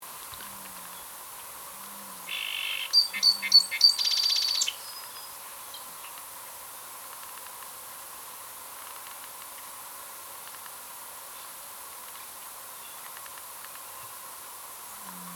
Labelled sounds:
Song Sparrow (Melospiza melodia)
- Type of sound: song
- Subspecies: fallax
- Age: adult
- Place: Imperial National Wildlife Refuge, Yuma County, Arizona, United States
- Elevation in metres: 60
- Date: 2021-04-14 08:30
- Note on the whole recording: About 10m away in tamarisk scrub mixed with mesquite and marsh. Same individual as XC639388, different song